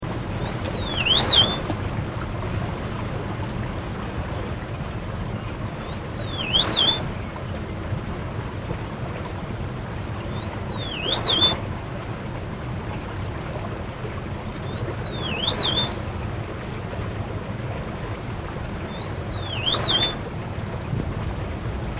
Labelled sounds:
Sunda Bush Warbler (Horornis vulcanius)
- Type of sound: song
- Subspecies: vulcanius
- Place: Gunung Gede National Park, Java, Indonesia
- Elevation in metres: 1600